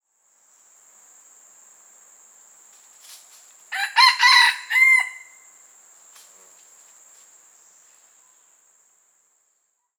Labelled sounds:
Red Junglefowl (Gallus gallus)
- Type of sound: song
- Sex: male
- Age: adult
- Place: MacRitchie Forest, Singapore
- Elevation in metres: 50
- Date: 2021-11-27 10:00